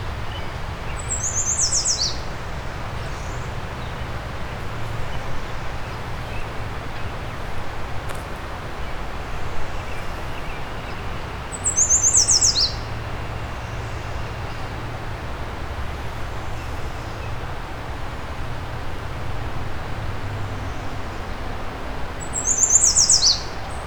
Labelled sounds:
American Yellow Warbler (Setophaga aestiva)
- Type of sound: song
- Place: Missoula, Missoula County, Montana, United States
- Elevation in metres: 950
- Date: 2018-05-23 10:16